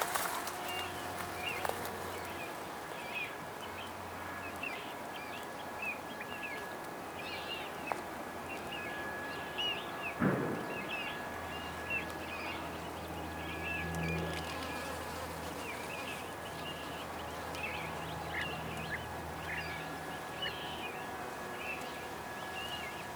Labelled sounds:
African mole cricket (Gryllotalpa africana)
- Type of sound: calling song